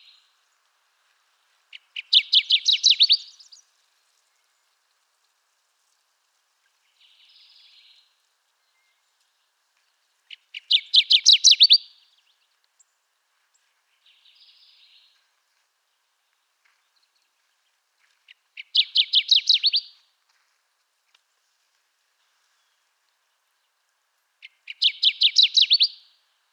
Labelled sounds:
Kirtland's Warbler (Setophaga kirtlandii)
- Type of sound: song